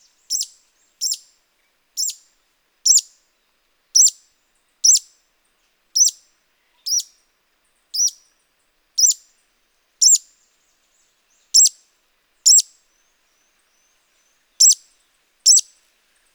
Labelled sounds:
Inca Flycatcher (Leptopogon taczanowskii)
- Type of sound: call